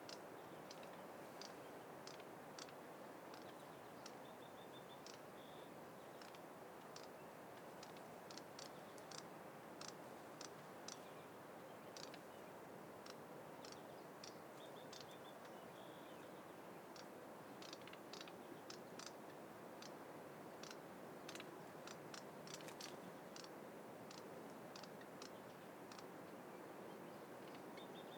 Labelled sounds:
Wrentit (Chamaea fasciata)
- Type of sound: song